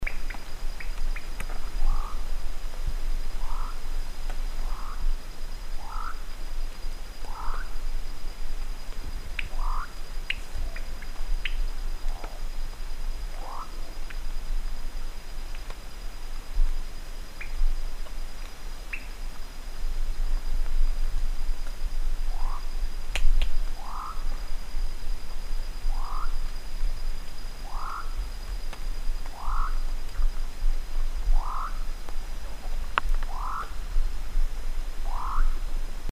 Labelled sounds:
Blackish Nightjar (Nyctipolus nigrescens)
- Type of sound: song
- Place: Floresta Ombrófila de Transição, Mata da Água Fria, Guaraí, Tocantins, Brazil
- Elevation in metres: 280
- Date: 2014-03-18 05:30